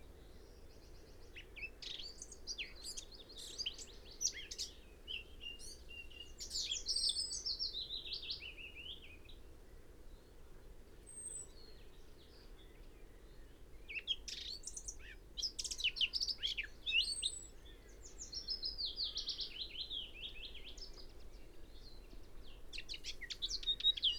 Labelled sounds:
Eurasian Blackcap (Sylvia atricapilla)
- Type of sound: song